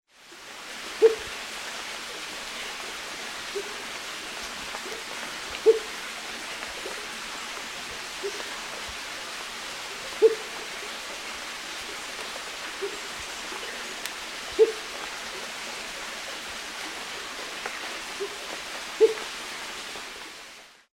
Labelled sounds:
Andean Motmot (Momotus aequatorialis)
- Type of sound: song
- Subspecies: aequatorialis
- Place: Napo: 'Cabañas San Isidro', 1-2 km SW Cosanga, Ecuador
- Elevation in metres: 2050